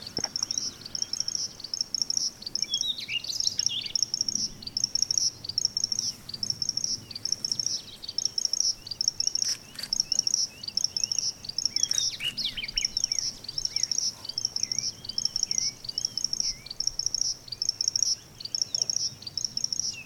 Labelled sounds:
Spotted Bush Warbler (Locustella thoracica)
- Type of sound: song
- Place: Huzhu Mountains, Qinghai, China
- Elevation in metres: 3000
- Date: 2013-06-18 11:30